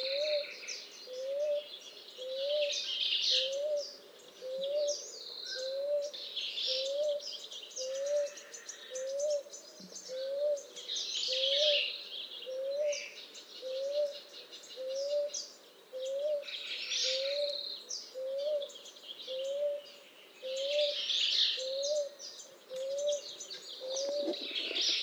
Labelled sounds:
Common Ground Dove (Columbina passerina)
- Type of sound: song